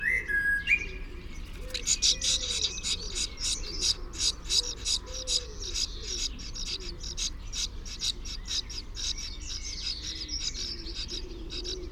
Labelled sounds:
Common House Martin (Delichon urbicum)
- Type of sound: call, flight call
- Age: juvenile
- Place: Ryedale District (near Helperthorpe), North Yorkshire, England, United Kingdom
- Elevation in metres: 80
- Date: 2007-06-20 20:59
- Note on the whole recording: House martin calls ... adult ... nestlings ... not filtered ... parabolic on tripod ... recorded close to nest site ... background noise